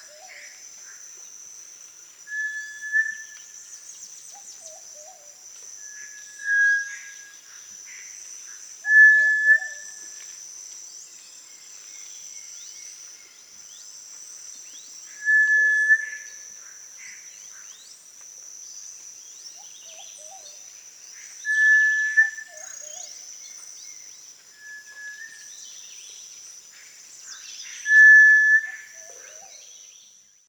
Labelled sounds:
Cinereous Tinamou (Crypturellus cinereus)
- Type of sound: song